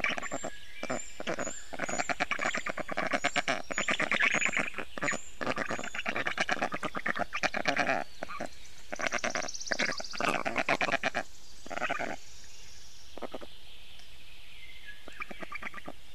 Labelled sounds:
Black Stork (Ciconia nigra)